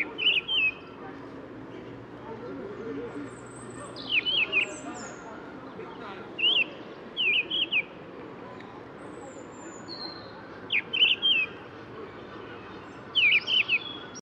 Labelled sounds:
Mistle Thrush (Turdus viscivorus)
- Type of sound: song